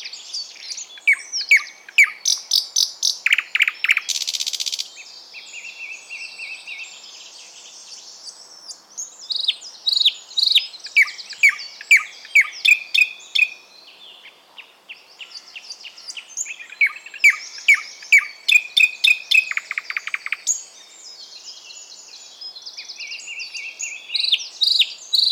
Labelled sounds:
Thrush Nightingale (Luscinia luscinia)
- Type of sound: song